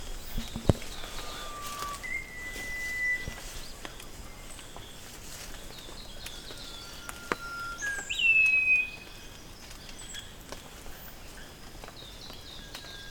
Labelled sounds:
Bougainville Bush Warbler (Horornis haddeni)
- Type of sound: song
- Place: near Sisivi, Autonomous Region of Bougainville, Papua New Guinea
- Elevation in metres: 1100
- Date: 2014-05-31 07:30
- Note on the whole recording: Bird singing naturally. This cut was played back to lure bird in successfully. This species sings sporadically throughout the day, mostly during periods of low light conditions frequently caused by dense cloud cover